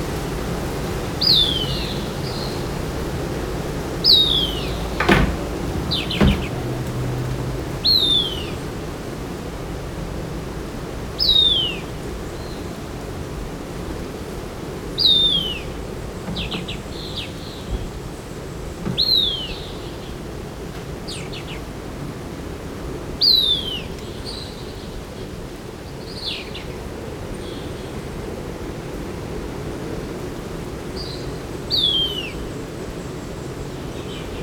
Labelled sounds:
Caribbean Elaenia (Elaenia martinica)